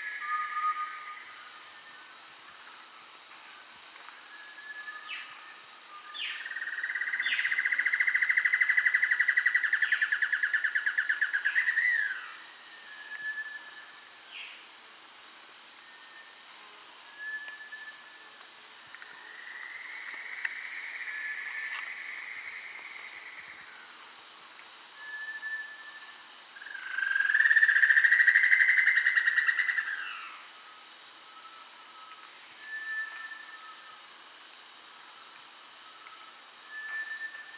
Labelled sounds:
Cinnamon-throated Woodcreeper (Dendrexetastes rufigula)
- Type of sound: song